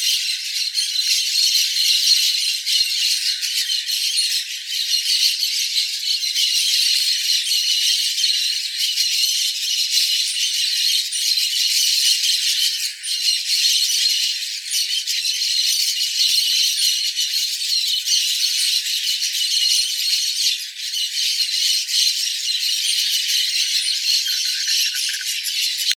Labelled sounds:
Cobalt-winged Parakeet (Brotogeris cyanoptera)